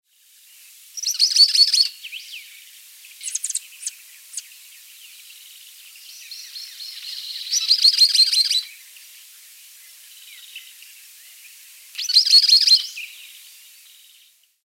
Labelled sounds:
Scimitar-billed Woodcreeper (Drymornis bridgesii)
- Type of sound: song
- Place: Campo Maria, Hayes, Paraguay
- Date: 2000-11-19